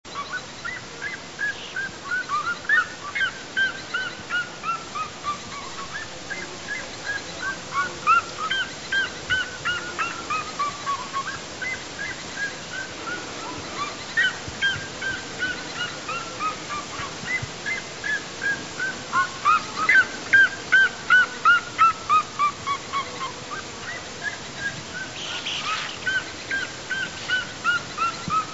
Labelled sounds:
Red-legged Seriema (Cariama cristata)
- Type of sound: song
- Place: Serra do Cipo, Minas Gerais, Brazil
- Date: 1997-09-15